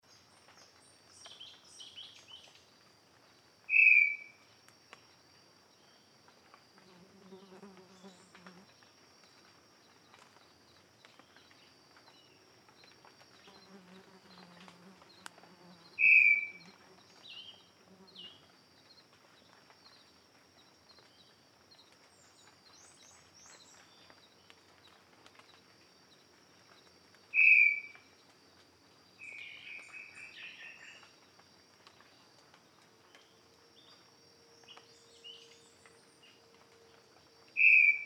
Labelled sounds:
Brown Tinamou (Crypturellus obsoletus)
- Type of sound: call
- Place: Jardim Melvi, Praia Grande, São Paulo, Brazil
- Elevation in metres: 10
- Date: 2016-09-11 07:00